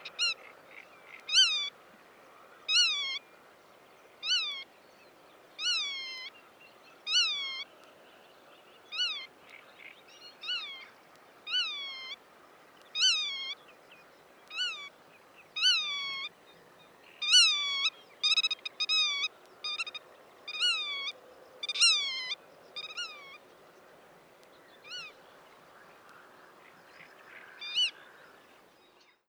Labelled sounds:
Black-tailed Godwit (Limosa limosa)